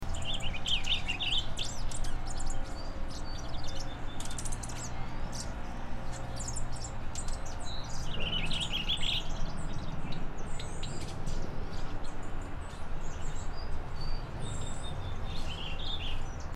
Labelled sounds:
Purple Finch (Haemorhous purpureus)
- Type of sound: call, song
- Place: Swan Lake, Victoria, Vancouver Island, BC, Canada
- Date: 2013-02-26 10:40